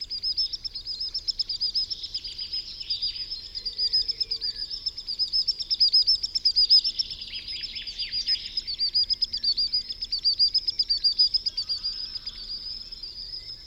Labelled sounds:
Common Sandpiper (Actitis hypoleucos)
- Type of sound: song